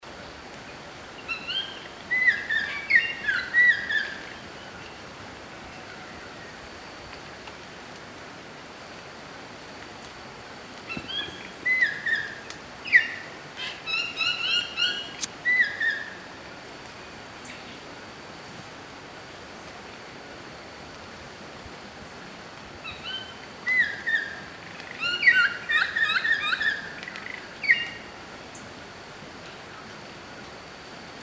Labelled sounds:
Yellow-browed Melidectes (Melidectes rufocrissalis)
- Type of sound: call, song
- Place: Papua New Guinea 'Ambua Lodge', Southern Highlands, Papua New Guinea
- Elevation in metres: 2030
- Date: 2006-12-28 17:50